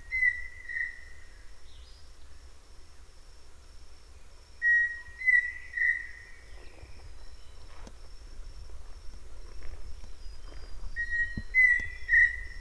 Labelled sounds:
Pheasant Cuckoo (Dromococcyx phasianellus)
- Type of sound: song